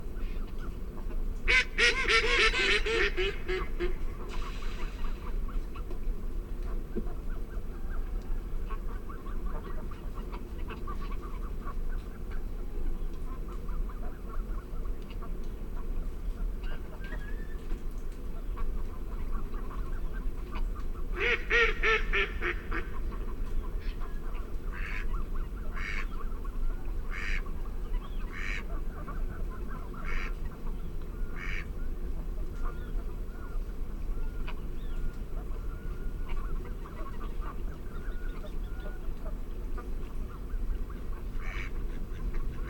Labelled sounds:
Greylag Goose (Anser anser)
- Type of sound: call
- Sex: female, male
- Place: Dervaig, Argyll and Bute, United Kingdom
- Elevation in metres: 0
- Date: 2007-09-10 06:35
- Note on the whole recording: Greylag soundscape ... not filtered ... parabolic ... flock of greylag calling ... loud and soft calls